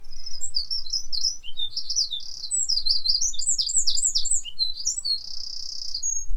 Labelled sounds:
Eurasian Wren (Troglodytes troglodytes)
- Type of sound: song
- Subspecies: indigenus
- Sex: male
- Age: adult
- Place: Skokholm Island next to the cottage, Wales, United Kingdom
- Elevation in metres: 40
- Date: 2017-07-05 07:30